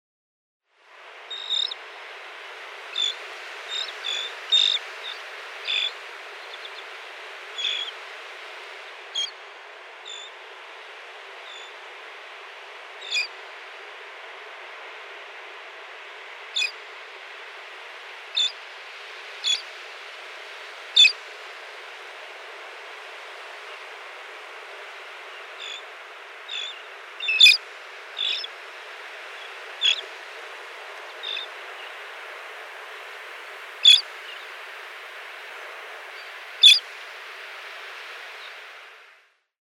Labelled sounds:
Royal Tern (Thalasseus maximus)
- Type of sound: call
- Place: Jetty Park, Port Canaveral, Florida, United States
- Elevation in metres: 0
- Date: 2013-12-09 07:13
- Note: calls came from an unseen bird roosting on the beach with 100 Royal Terns, 1/2 dozen Sandwich Terns, and gulls; perhaps immature